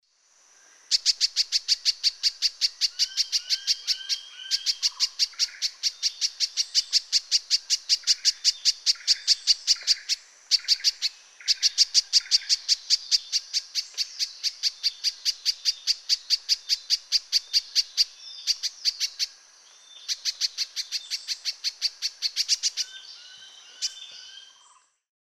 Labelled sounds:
Little Spiderhunter (Arachnothera longirostra)
- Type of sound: call
- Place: Deremakot forest reserve, Sabah, Borneo, Malaysia
- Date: 2017-02-09 08:00